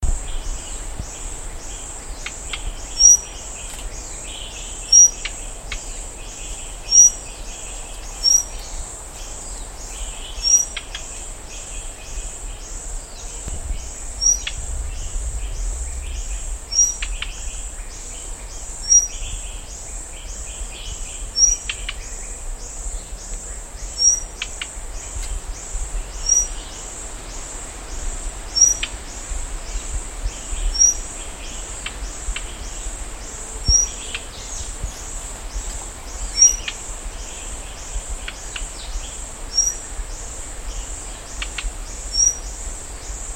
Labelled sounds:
White-bellied Redstart (Luscinia phaenicuroides)
- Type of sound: call
- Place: Doi Angkhang, Fang, Chiang Mai, Thailand
- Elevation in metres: 1400
- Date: 2015-11-11 09:00
- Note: the normal chucking but interspersed with peeps.....a call I have not heard before